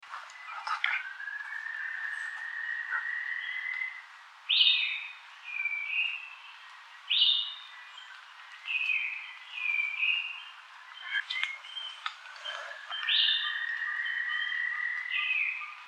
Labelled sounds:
Scaly-throated Honeyguide (Indicator variegatus)
- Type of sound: song
- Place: Dlinza Forest Nature Reserve, Kwazulu-Natal, South Africa
- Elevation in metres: 550
- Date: 2018-12-29 8:07